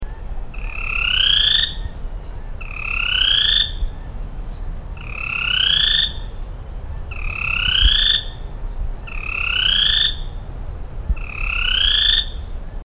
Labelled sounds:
Spillmann's Tapaculo (Scytalopus spillmanni)
- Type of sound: song
- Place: Bellavista, Tandayapa, Ecuador
- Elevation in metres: 2200
- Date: 2005-03-06 16:00